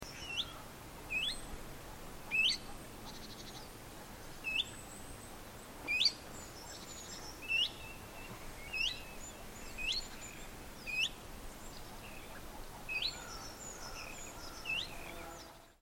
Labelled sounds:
Willow Warbler (Phylloscopus trochilus)
- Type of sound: call
- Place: Punta dos Espiños, Carreirón, Arousa, Galicia, Spain
- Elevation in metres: 0
- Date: 2021-09-25 11:00
- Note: Passage migrant